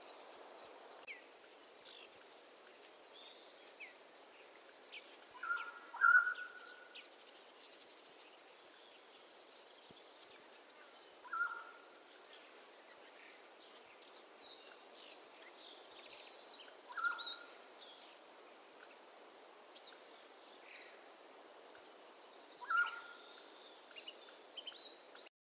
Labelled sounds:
Mountain Quail (Oreortyx pictus)